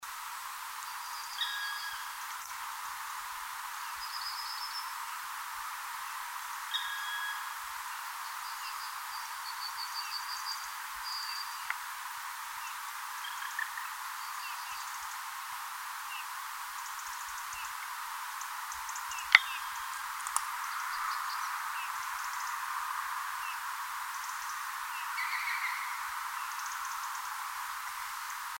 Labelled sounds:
Black Woodpecker (Dryocopus martius)
- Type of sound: song
- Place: Meadow Nannhofen, Oberbayern, Bayern, Germany
- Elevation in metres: 550
- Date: 2017-10-25 09:30